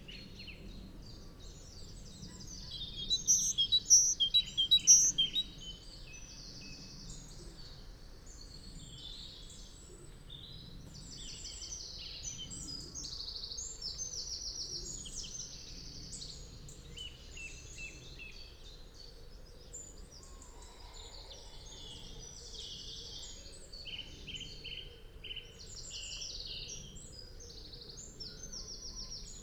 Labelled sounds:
Great Tit (Parus major)
- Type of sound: song